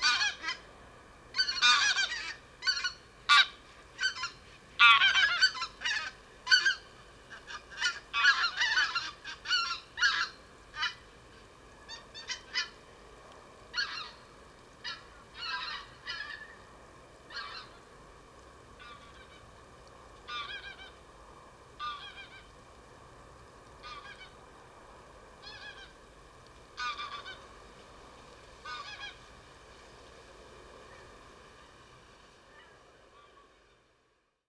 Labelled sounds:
Greater White-fronted Goose (Anser albifrons)
- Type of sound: nocturnal flight call